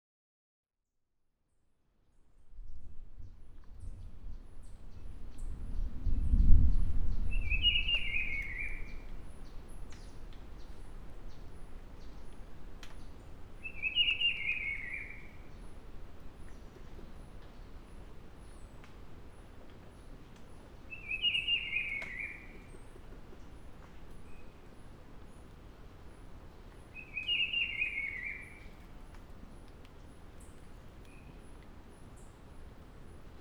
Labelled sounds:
Black-billed Peppershrike (Cyclarhis nigrirostris)
- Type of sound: song
- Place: Cosanga, Provincia de Napo, Ecuador
- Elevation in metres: 1900
- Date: 2007-08-25 15:30
- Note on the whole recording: This recording was made with a stereo "SASS" (Stereo Ambient Sampling System) set up based on a design by Lang Elliot of Ithaca, New York, USA. The recording is a "soundscape" featuring the Black-billed Peppershrike and the sound of rolling thunder, all ocurrng in the forests surrounding Cabanas San Isidro, Ecuador